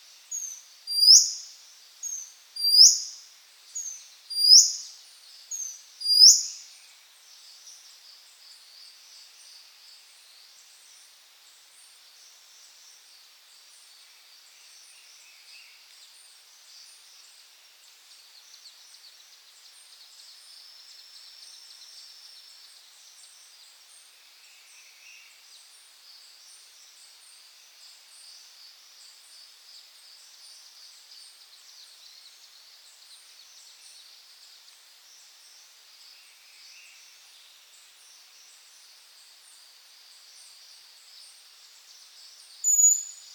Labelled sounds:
Brazilian Laniisoma (Laniisoma elegans)
- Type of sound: song